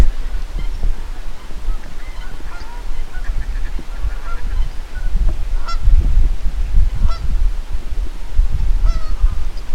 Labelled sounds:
Canada Goose (Branta canadensis)
- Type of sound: flight call
- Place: Great Britain, Hertfordshire, England, United Kingdom
- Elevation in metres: 110
- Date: 2020-11-13 16:35